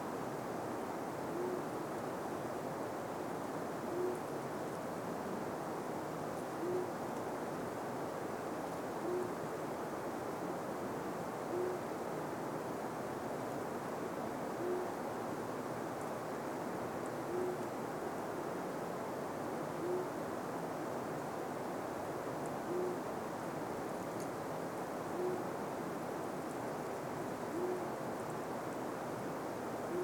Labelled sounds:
Long-eared Owl (Asio otus)
- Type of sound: song